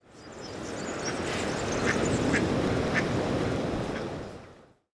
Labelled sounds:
Ferruginous Duck (Aythya nyroca)
- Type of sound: call
- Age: adult
- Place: Sentina Natural Regional Reserve, San Benedetto del Tronto, AP, Italy
- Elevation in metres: 0
- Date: 2024-04-06 07:30
- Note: A pair feeding at a little pond during migration